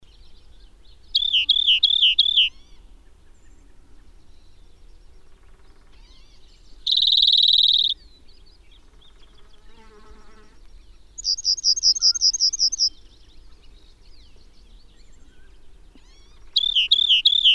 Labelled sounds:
Rock Wren (Salpinctes obsoletus)
- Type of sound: song
- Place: Antelope Valley, Sierra County, California, United States
- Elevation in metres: 1500
- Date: 2000-06-15 06:33
- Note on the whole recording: Single bird perched on top of 10m burnt out tree on hillside near rocks